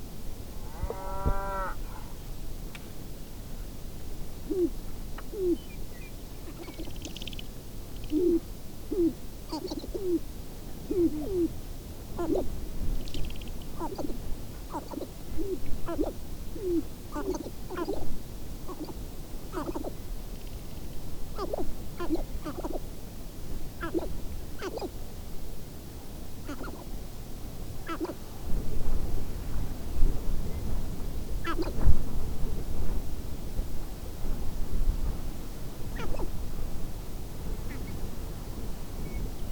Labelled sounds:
Sharp-tailed Grouse (Tympanuchus phasianellus)